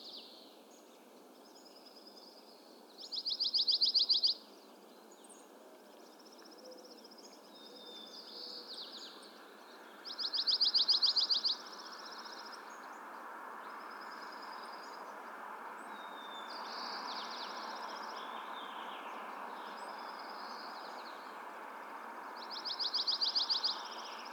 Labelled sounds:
Dark-eyed Junco (Junco hyemalis)
- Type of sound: song